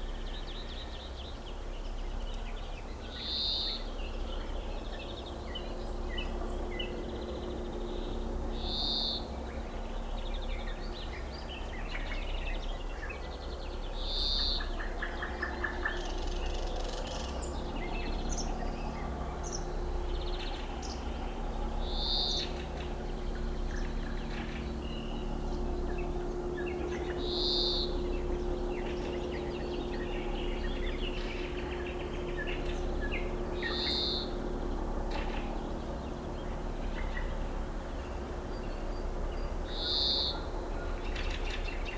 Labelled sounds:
European Greenfinch (Chloris chloris)